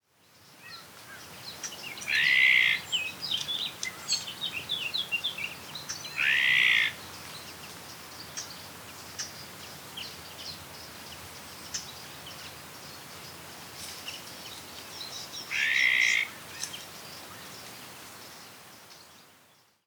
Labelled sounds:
Iberian Magpie (Cyanopica cooki)
- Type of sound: flight call
- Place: Entroncamento da Ribeira da Assêca e Pego do Inferno, Tavira, Faro, Portugal
- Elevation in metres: 10
- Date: 2020-11-17 16:28